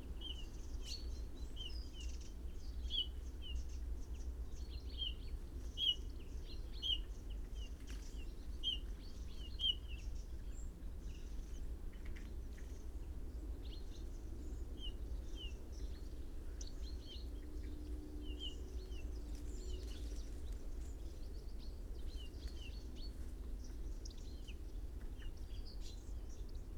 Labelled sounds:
Eurasian Bullfinch (Pyrrhula pyrrhula)
- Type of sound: call